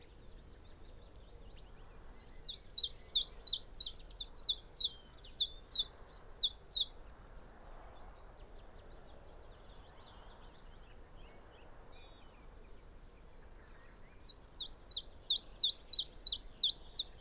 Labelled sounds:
Common Chiffchaff (Phylloscopus collybita)
- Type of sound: song
- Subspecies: collybita
- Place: Ryedale District (near West Lutton), North Yorkshire, England, United Kingdom
- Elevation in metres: 100
- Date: 2022-04-15 08:33